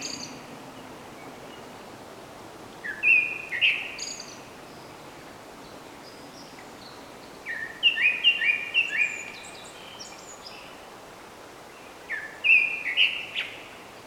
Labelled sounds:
Grey-backed Thrush (Turdus hortulorum)
- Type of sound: song